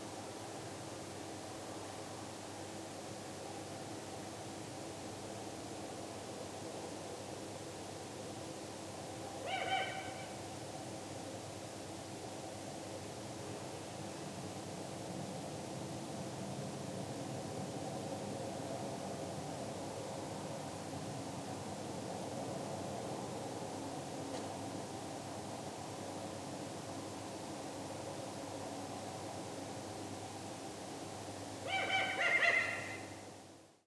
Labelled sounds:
Eurasian Eagle-Owl (Bubo bubo)
- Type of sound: call